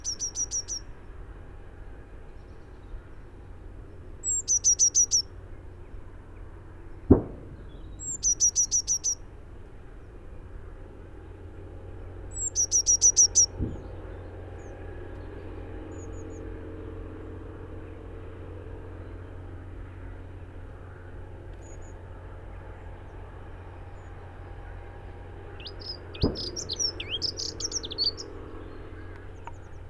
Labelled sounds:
Eurasian Blue Tit (Cyanistes caeruleus)
- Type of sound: call
- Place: Ryedale District (near Helperthorpe), North Yorkshire, England, United Kingdom
- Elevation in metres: 80
- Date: 2018-02-10 07:49